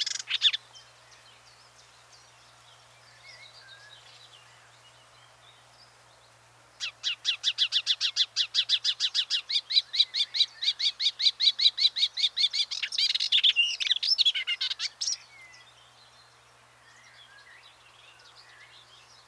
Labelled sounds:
Melodious Warbler (Hippolais polyglotta)
- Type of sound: song